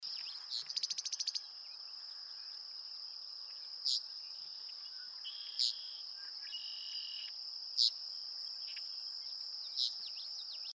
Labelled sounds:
Eastern Meadowlark (Sturnella magna)
- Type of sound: call
- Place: Hisle Park, United States
- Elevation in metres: 300
- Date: 2016-07-10 09:00
- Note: Editing: High-pass filter, cutoff frequency 1kHz Equipment: Olympus WS-822 digital recorder with Wildtronics Mono amplified parabolic microphone